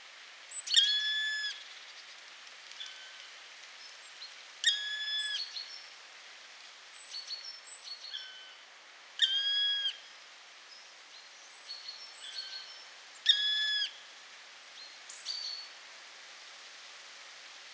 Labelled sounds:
Black Woodpecker (Dryocopus martius)